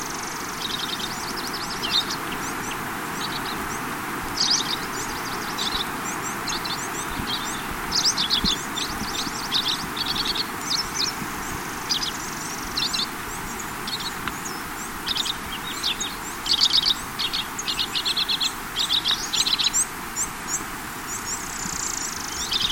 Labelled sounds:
Tibetan Serin (Spinus thibetanus)
- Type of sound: song
- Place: Balang Shan Road, Wolong, Sichuan, China
- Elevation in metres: 3600
- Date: 2016-06-03 10:30